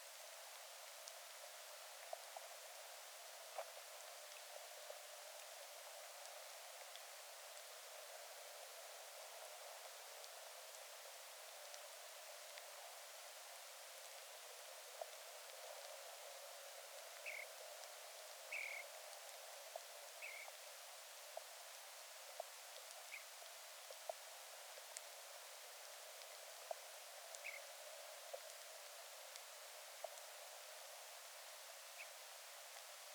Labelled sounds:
Eurasian Dotterel (Charadrius morinellus)
- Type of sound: call